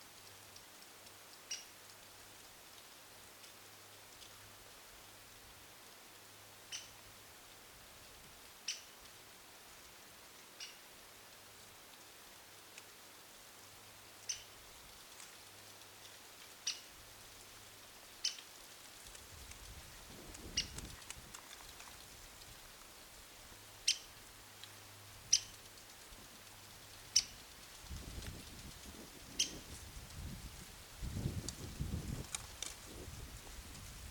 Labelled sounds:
Ladder-backed Woodpecker (Dryobates scalaris)
- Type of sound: call, drumming
- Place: Chico Basin Ranch, Pueblo County, Colorado, United States
- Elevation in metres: 1500
- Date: 2021-04-08 16:00
- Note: Northern extremity of its range